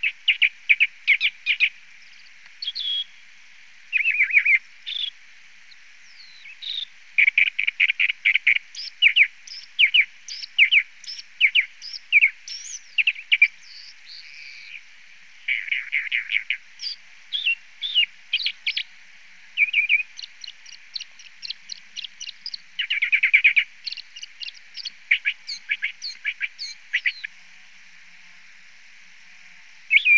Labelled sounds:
Patagonian Mockingbird (Mimus patagonicus)
- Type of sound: song